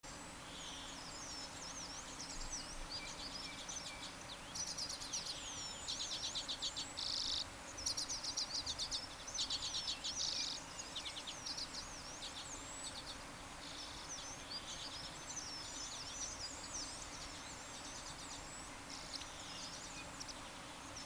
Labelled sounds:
Common Redpoll (Acanthis flammea)
- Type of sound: flight call, song
- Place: Momskiy Natsional'nyy Ulus, Sakha Republic, Russian Federation
- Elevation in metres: 480
- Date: 2021-06-14 08:30